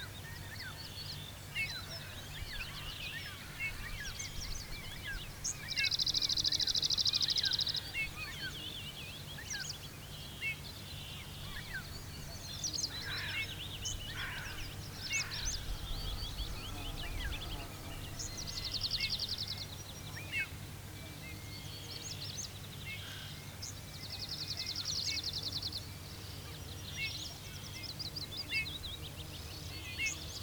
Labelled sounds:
Arctic Warbler (Phylloscopus borealis)